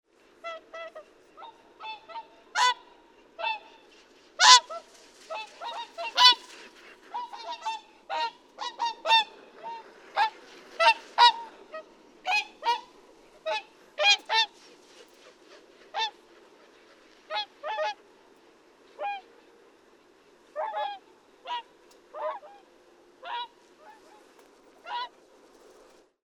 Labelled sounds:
Tundra Swan (Cygnus columbianus)
- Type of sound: alarm call, flight call
- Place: Gmina Pokrzywnica (near Burlaki), pułtuski, mazowieckie, Poland
- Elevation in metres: 80
- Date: 2020-02-09 12:00